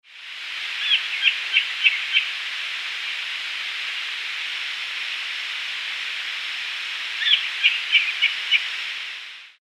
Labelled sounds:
Pale-crested Woodpecker (Celeus lugubris)
- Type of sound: call
- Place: Establecimiento Los Picasos, Tres Marias, Formosa, Argentina
- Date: 2005-02-10